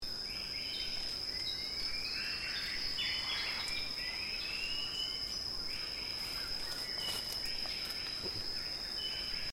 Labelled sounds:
Fraser's Rufous Thrush (Stizorhina fraseri)
- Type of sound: song
- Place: Mbam et Djerem National Park, WCS research station for Chimpanzee studies, main camp, Cameroon
- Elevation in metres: 750
- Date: 2019-03-04 08:00
- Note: Third cut of the same male as XC498516, I guess?, but five minutes later. Same habitat conditions and distance for me